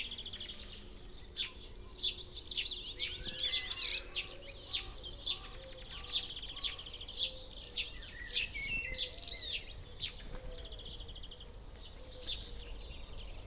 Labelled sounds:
Eurasian Tree Sparrow (Passer montanus)
- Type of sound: flight call, song
- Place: Ryedale District (near Helperthorpe), North Yorkshire, England, United Kingdom
- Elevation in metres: 80
- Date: 2013-05-25 05:37